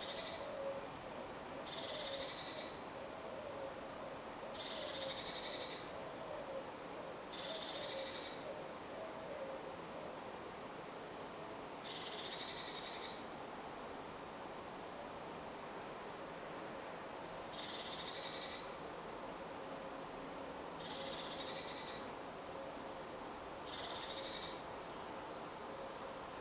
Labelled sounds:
Eurasian Blue Tit (Cyanistes caeruleus)